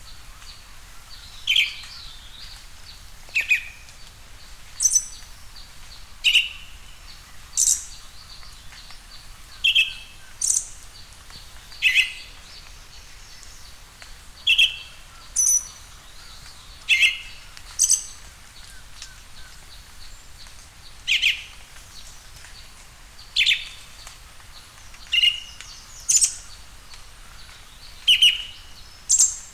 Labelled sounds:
Black-hooded Thrush (Turdus olivater)
- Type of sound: song
- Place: Yacambu NP, Lara, Venezuela
- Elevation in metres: 1300
- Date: 1993-05-15
- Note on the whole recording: ID certainty 100%. (Archiv. tape 4 side A track 26 seq. A)